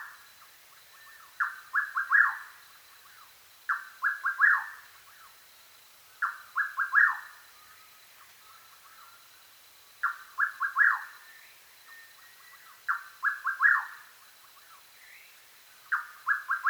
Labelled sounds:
Rufous Nightjar (Antrostomus rufus)
- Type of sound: song